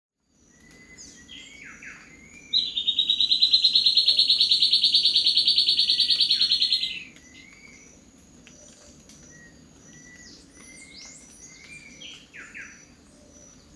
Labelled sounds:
Silvered Antbird (Sclateria naevia)
- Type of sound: song
- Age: adult
- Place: Meerzorg, Meerzorg, Commewijne, Suriname
- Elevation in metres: 10
- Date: 2020-12-13 08:00